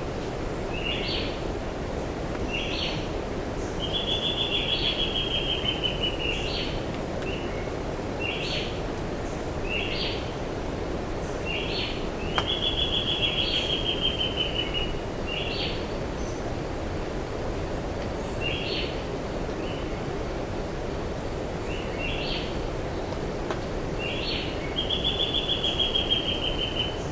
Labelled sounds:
Western Fire-eye (Pyriglena maura)